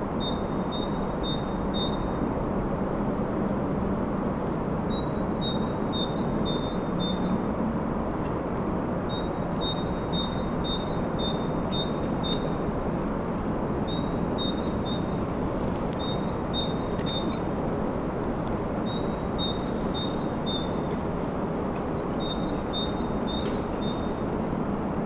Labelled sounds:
Great Tit (Parus major)
- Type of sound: song